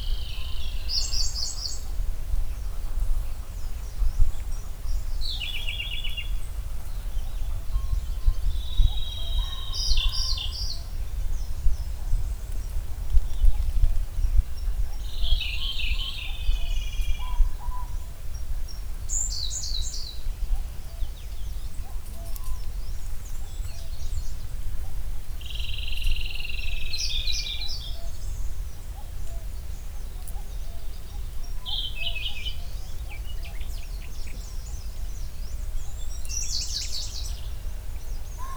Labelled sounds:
Siberian Blue Robin (Larvivora cyane)
- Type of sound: song